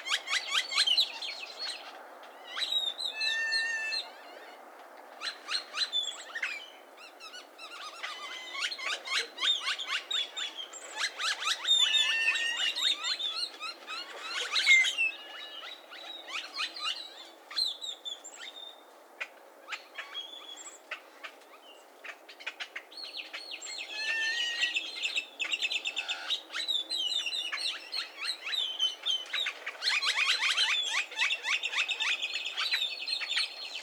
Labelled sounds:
Great-tailed Grackle (Quiscalus mexicanus)